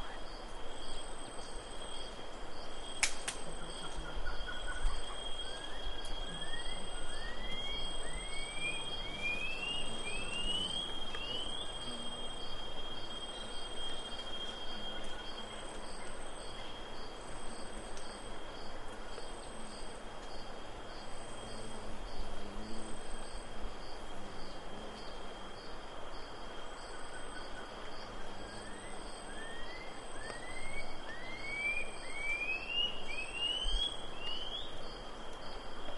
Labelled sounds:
Red-throated Piping Guan (Pipile cujubi)
- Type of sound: song